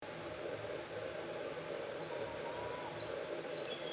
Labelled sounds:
Crimson-backed Sunbird (Leptocoma minima)
- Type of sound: song
- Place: Kakkadampoyil, Malappuram, Kerala, India
- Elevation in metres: 650
- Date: 2014-02-02 09:30